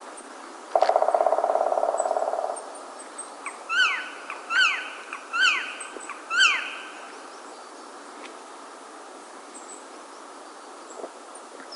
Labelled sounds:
Black Woodpecker (Dryocopus martius)
- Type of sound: call
- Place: Augsburg, Siebentischwald, (NoBa), Germany
- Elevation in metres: 500
- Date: 2014-01-22 10:00
- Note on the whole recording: in mixed forest -- same Black Woodpecker as XC165240, XC165242, XC16524, XC165635